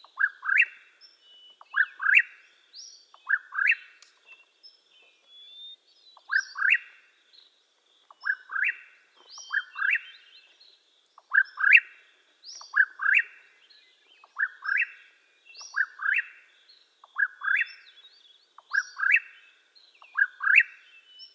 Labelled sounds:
Mexican Whip-poor-will (Antrostomus arizonae)